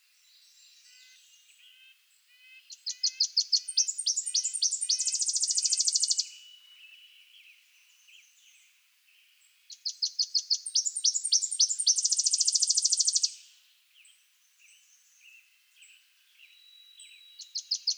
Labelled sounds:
Tennessee Warbler (Leiothlypis peregrina)
- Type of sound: song